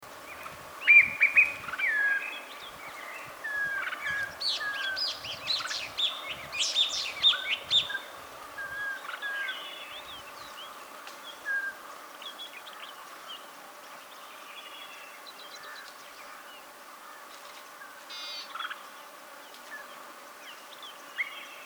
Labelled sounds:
Palani Laughingthrush (Montecincla fairbanki)
- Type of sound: call, song
- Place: above Deshadan Hotel, Munnar, Pallivasal, Idukki, Kerala, India
- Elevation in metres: 1700
- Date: 2016-02-05 09:23